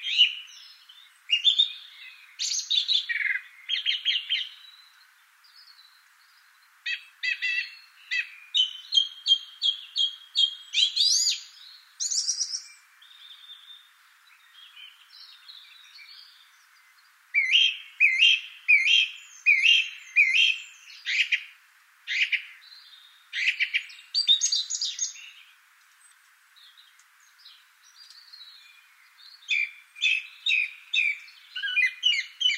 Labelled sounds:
Song Thrush (Turdus philomelos)
- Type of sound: song